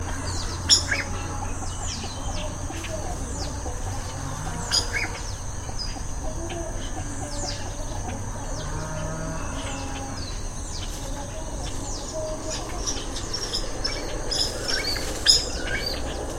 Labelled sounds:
Groove-billed Ani (Crotophaga sulcirostris)
- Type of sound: call
- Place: Huazuntlán, Mecayapan, Veracruz, Mexico
- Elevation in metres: 60
- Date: 2017-08-24 07:30